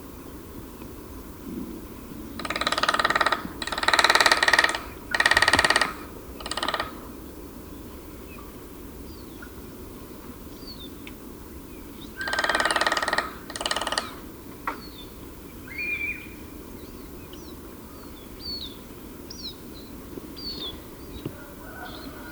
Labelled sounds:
Lesser Spotted Woodpecker (Dryobates minor)